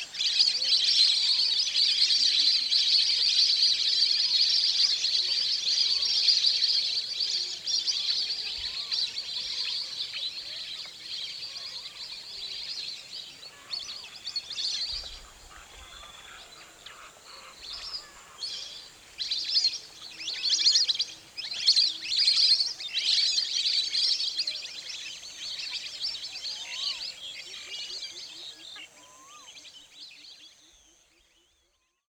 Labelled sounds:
Lesser Whistling Duck (Dendrocygna javanica)
- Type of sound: call